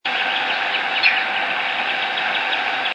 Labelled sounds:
Striated Heron (Butorides striata)
- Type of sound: call
- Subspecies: striata
- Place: Ituguaçu, Altinho, Pernambuco, Brazil
- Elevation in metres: 480
- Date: 2003-04-20 09:00